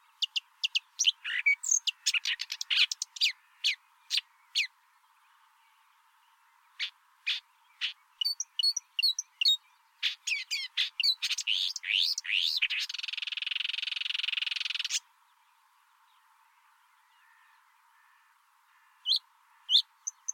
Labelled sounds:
Marsh Warbler (Acrocephalus palustris)
- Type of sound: song